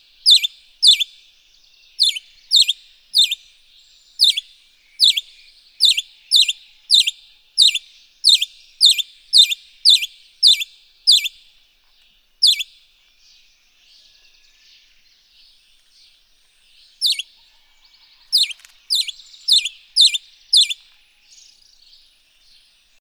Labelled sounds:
Orange-throated Tanager (Wetmorethraupis sterrhopteron)
- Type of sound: dawn song